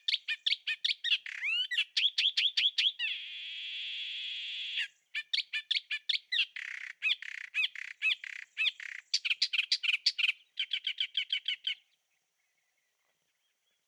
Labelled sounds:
Thick-billed Warbler (Arundinax aedon)
- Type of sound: song